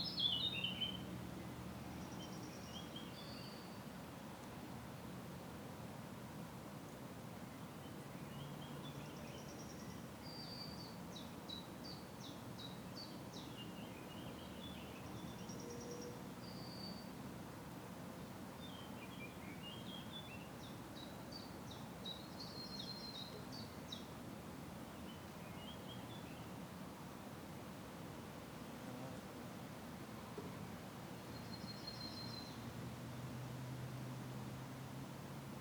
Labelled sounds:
Yellowhammer (Emberiza citrinella)
- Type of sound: song
- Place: Bobingen / Schwettinger -in Bayern, Germany
- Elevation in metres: 516
- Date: 2019-06-30 19:00